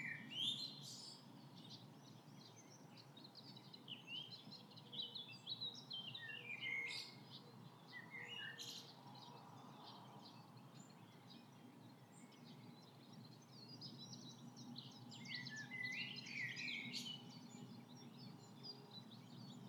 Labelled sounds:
Common Blackbird (Turdus merula)
- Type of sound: song